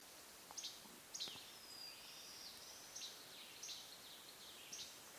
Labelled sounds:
Least Flycatcher (Empidonax minimus)
- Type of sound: call
- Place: Algonquin Highlands, Haliburton County, Ontario, Canada
- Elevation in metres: 380
- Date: 2015-05-16 08:00
- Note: Calling from dense 2nd growth deciduous forest